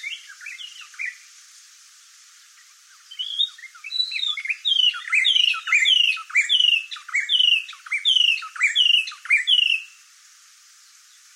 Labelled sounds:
White-browed Robin-Chat (Cossypha heuglini)